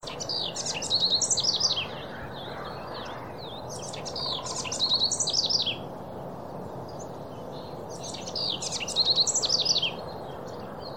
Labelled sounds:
House Wren (Troglodytes aedon)
- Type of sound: song
- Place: Putah Creek Riparian Area, Davis, Yolo Cty, California, United States
- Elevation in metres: 20
- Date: 2020-03-20 08:00